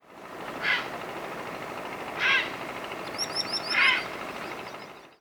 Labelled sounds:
Grey Heron (Ardea cinerea)
- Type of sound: flight call
- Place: Cabanas de Tavira (near Tavira), Tavira, Faro, Portugal
- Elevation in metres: 0
- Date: 2020-02-06 18:22